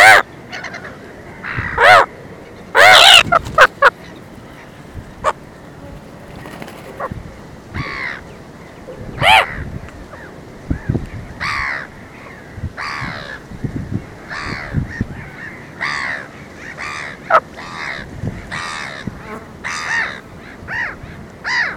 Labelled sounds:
Black-headed Gull (Chroicocephalus ridibundus)
- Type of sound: call